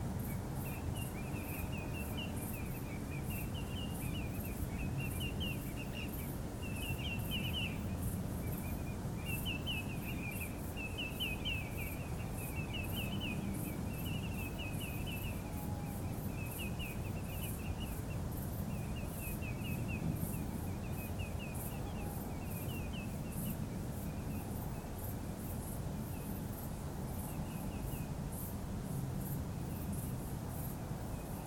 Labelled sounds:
Common Greenshank (Tringa nebularia)
- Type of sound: nocturnal flight call